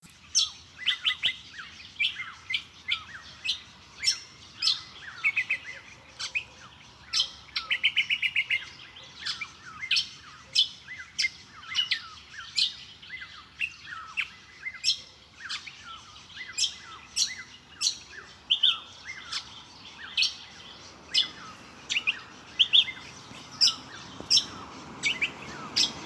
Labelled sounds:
Brown Honeyeater (Lichmera indistincta)
- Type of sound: dawn song
- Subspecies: indistincta
- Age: adult
- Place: Nightcliff, Darwin Municipality, Northern Territory, Australia
- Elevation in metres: 10
- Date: 2022-03-28 06:21